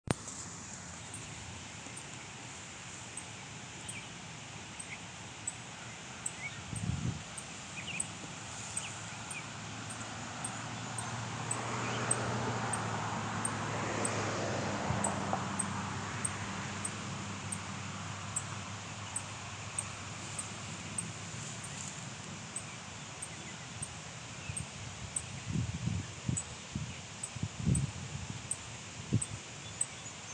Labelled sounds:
Song Sparrow (Melospiza melodia)
- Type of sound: alarm call, call
- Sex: female
- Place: Sutton, Worcester, Massachusetts, United States
- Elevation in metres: 150
- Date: 2013-06-08 12:00
- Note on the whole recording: Natural song, no playback used. Nearby traffic and some wind. Bird was foraging low in brushy undergrowth while another Song Sparrow was nearby remaining silent for the most part. Looked to be engrossed in task and while the chip notes sounded agitated, I saw no evidence of it being threatened by my presence. Chet call toward the end